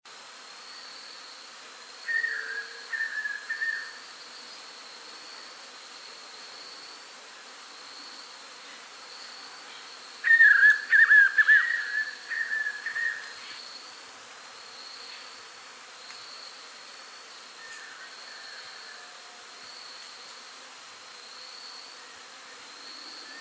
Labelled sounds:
Caatinga Puffbird (Nystalus maculatus)
- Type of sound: song
- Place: Rio Sucuriú, Três Lagoas, Mato Grosso do Sul, Brazil
- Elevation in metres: 290
- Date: 2019-07-22 8:05